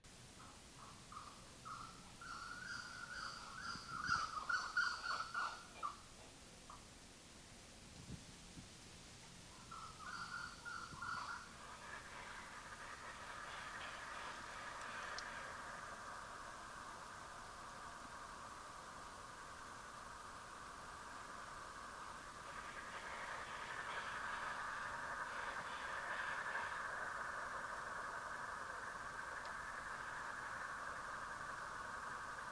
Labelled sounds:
Greater Ani (Crotophaga major)
- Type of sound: song
- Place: Meta, Guamal, Hacienda Mozambique, Colombia
- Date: 1994-09-20